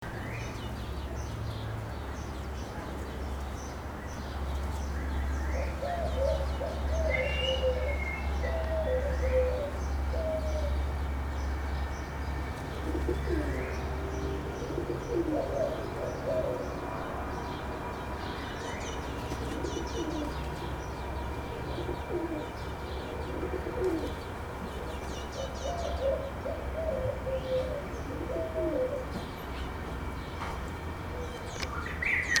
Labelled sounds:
Rock Dove (Columba livia)
- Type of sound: song
- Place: Colonia Lomas del Toncontin, Tegucigalpa, Francisco Morazán, Honduras
- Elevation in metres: 1000
- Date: 2016-06-22 05:30